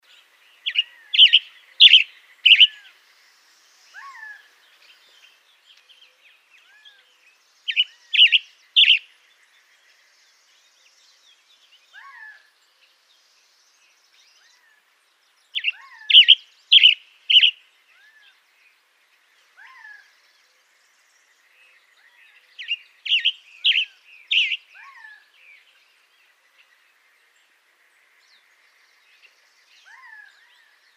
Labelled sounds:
Western Tanager (Piranga ludoviciana)
- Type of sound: song
- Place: Portal, Arizona, United States
- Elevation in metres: 1400
- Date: 2015-04-24 07:07
- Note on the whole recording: migrant singing inside a tall Arizona Cypress